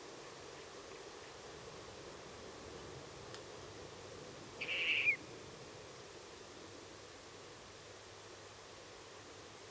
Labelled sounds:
Water Rail (Rallus aquaticus)
- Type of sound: flight call, nocturnal flight call
- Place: Tjele, Viborg Municipality, Central Denmark Region, Denmark
- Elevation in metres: 10
- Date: 2022-06-10 01:00